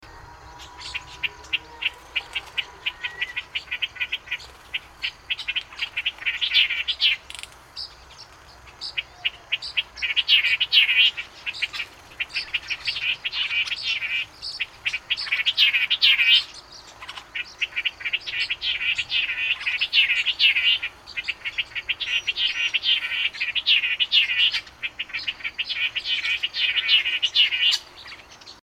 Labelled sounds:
Black-throated Wattle-eye (Platysteira peltata)
- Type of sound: duet, song
- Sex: female, male
- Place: Kamfinsa Area, Copperbelt Province, Zambia
- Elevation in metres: 1200
- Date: 2023-12-18